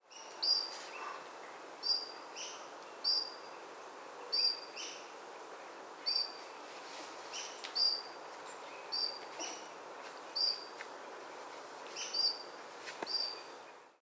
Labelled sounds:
Dunnock (Prunella modularis)
- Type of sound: call
- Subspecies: obscura
- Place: Naharkhoran trail, Gorgan, Golestan Province, Iran
- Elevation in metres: 650
- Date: 2019-11-22 10:20